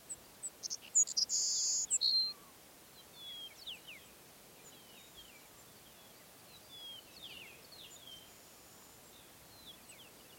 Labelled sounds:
Savannah Sparrow (Passerculus sandwichensis)
- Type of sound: song